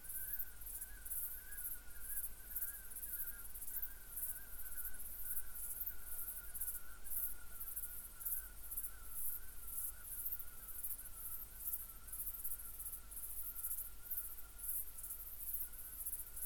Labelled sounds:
Common Scoter (Melanitta nigra)
- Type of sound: nocturnal flight call